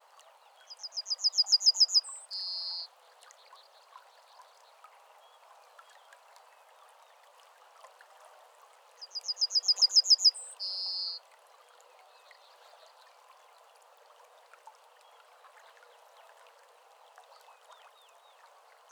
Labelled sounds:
Pine Bunting (Emberiza leucocephalos)
- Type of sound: song
- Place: Tunkinsky District, Buryatiya Republits, Russian Federation
- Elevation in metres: 900
- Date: 2019-06-13 17:30